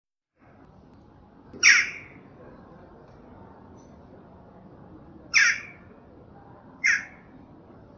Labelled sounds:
Western Jackdaw (Coloeus monedula)
- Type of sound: call
- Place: Trento, Provincia di Trento, Trentino-Alto Adige, Italy
- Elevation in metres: 190
- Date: 2019-03-28 14:00